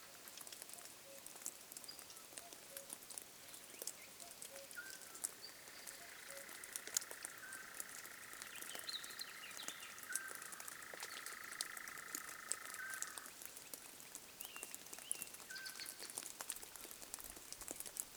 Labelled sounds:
European Nightjar (Caprimulgus europaeus)
- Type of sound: song